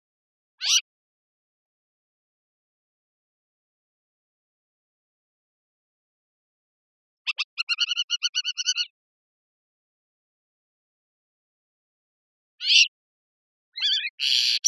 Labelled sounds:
Capped Wheatear (Oenanthe pileata)
- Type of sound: subsong
- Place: City of Johannesburg Metropolitan Municipality (near Northern Farm), City of Johannesburg Metropolitan Municipality, Gauteng, South Africa
- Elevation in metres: 1300
- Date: 2020-07-14 06:30